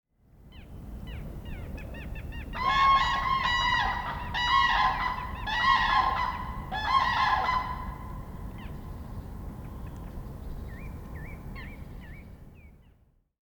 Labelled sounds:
Common Crane (Grus grus)
- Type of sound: call
- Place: Storsjödeltat, Ljungdalen Jämtland, Sweden
- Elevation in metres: 550
- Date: 2022-06-02 08:30